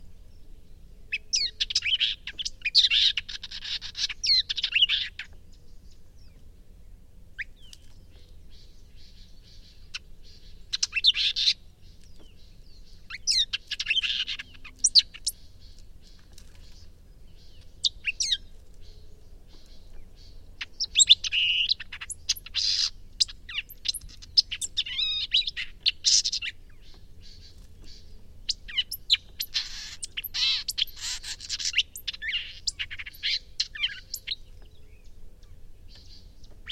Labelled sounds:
White-eyed Vireo (Vireo griseus)
- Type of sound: song
- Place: General Bravo, Nuevo León, Mexico
- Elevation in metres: 260
- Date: 2017-07-17 11:00
- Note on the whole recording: wildtronics mono amplified DR05 atypic long, modulate song